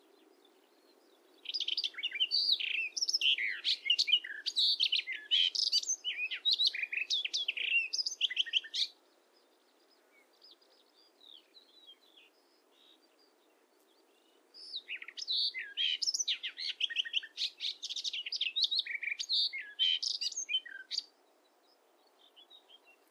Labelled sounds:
Barred Warbler (Curruca nisoria)
- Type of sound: song
- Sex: male
- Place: Landkreis Dahme-Spreewald (near Heidesee), Brandenburg, Germany
- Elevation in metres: 40
- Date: 2022-05-09 12:38